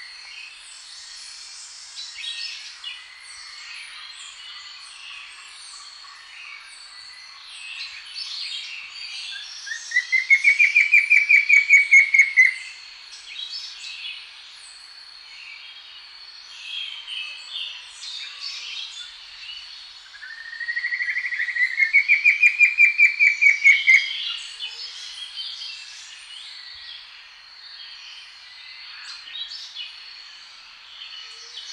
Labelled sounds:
Cocoa Woodcreeper (Xiphorhynchus susurrans)
- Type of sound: song